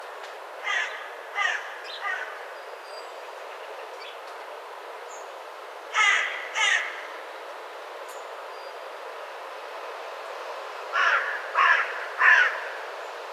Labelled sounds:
Carrion Crow (Corvus corone)
- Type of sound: call
- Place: Augsburg, Vogelmauer 13, Germany
- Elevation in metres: 480
- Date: 2016-01-09 10:00